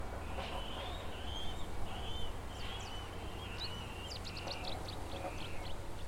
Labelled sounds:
Water Rail (Rallus aquaticus)
- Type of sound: call
- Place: Alt Camp (near El Pla de Santa Maria), Tarragona, Catalunya, Spain
- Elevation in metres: 320
- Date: 2020-09-09 11:00
- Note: cetti's warbler at 0:03 approx